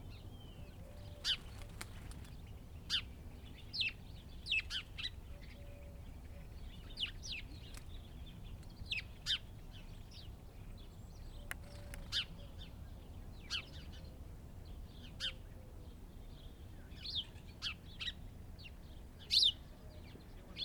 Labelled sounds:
House Sparrow (Passer domesticus)
- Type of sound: call